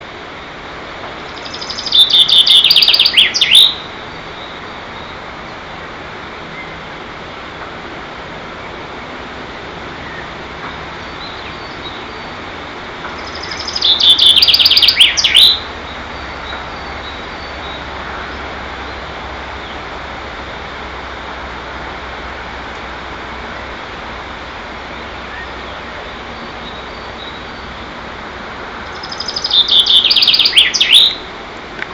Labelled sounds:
Common Chaffinch (Fringilla coelebs)
- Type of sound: song
- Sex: male
- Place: Cheboksary, Russian Federation
- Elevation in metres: 170
- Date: 2010-05-24